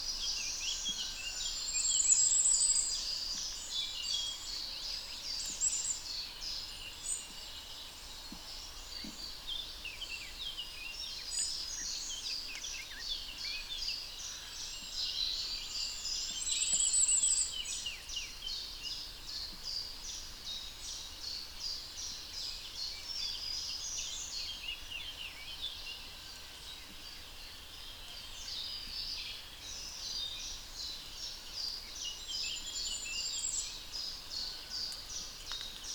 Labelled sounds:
Common Firecrest (Regulus ignicapilla)
- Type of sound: song
- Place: Ordizan, Hautes-Pyrénées, Languedoc-Roussillon Midi-Pyrénées, France
- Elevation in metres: 500
- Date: 2016-06-15 07:00